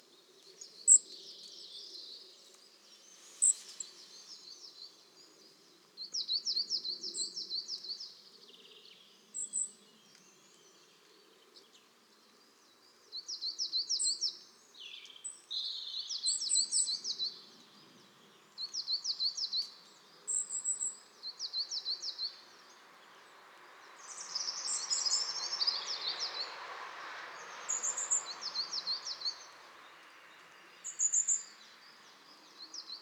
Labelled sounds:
Common Firecrest (Regulus ignicapilla)
- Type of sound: alarm call, call, flight call
- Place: Grande-Rivière Château, Jura, Bourgogne-Franche-Comté, France
- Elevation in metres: 900
- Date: 2021-04-18 09:30